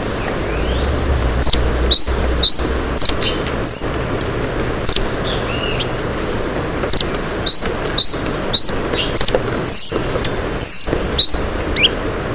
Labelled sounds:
Scaly-breasted Hummingbird (Phaeochroa cuvierii)
- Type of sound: song